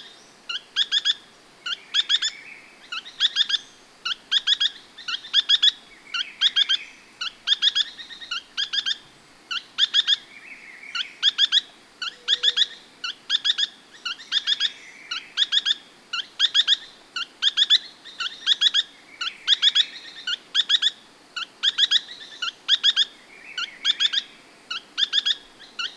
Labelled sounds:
Spix's Spinetail (Synallaxis spixi)
- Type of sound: canto